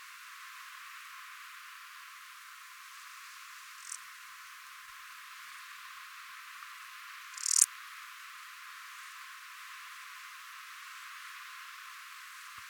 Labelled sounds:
Stal's Saddle Bush-cricket (Lluciapomaresius stalii)
- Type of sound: calling song